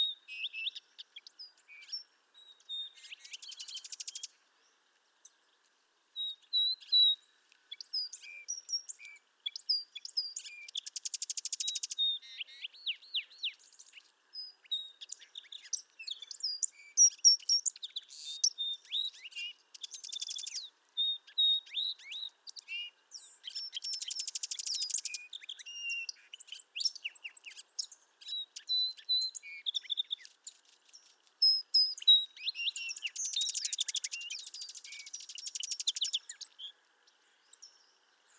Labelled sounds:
Song Sparrow (Melospiza melodia)
- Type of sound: song